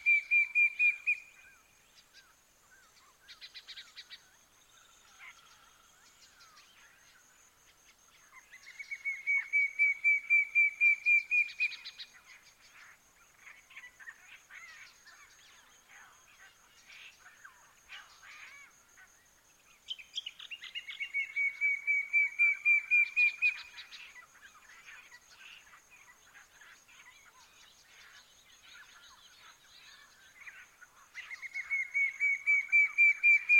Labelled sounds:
Pallid Cuckoo (Cacomantis pallidus)
- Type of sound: call